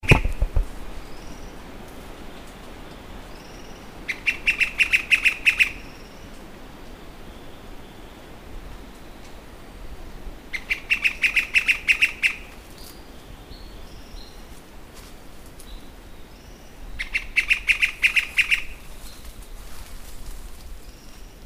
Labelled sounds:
White-collared Foliage-gleaner (Anabazenops fuscus)
- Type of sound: call
- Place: Reserva Biológica Municipal Poço D'Anta, Brazil
- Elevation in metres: 856
- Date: 2012-10-07 07:30